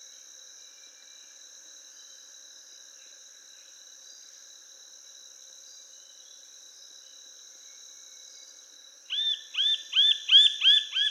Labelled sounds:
Bay Woodpecker (Blythipicus pyrrhotis)
- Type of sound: song